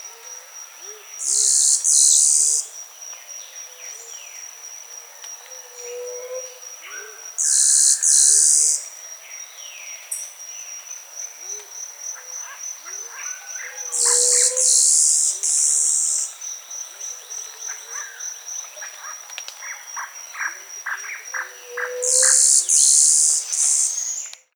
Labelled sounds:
Orange-billed Sparrow (Arremon aurantiirostris)
- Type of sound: call
- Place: Mana Dulce, Cundinamarca, Colombia
- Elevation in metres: 380
- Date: 2020-03-29 07:30